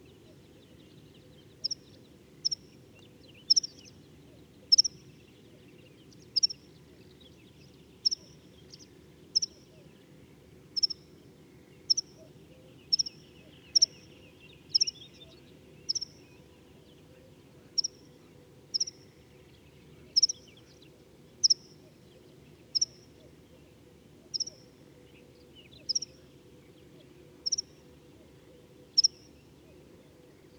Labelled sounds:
Meadow Pipit (Anthus pratensis)
- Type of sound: alarm call
- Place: Ķemeru tīrelis, Latvia
- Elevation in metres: 10
- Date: 2007-06-08 04:43